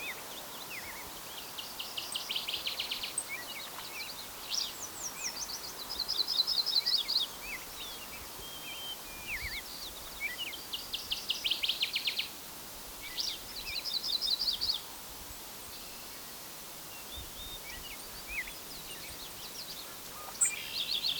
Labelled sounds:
Audubon's Warbler (Setophaga auduboni)